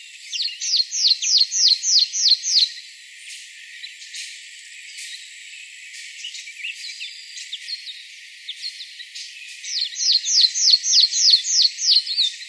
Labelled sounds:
Golden-breasted Bunting (Emberiza flaviventris)
- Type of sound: song
- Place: Kamembe, Rwanda
- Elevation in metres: 1750
- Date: 2008-05-28 8:41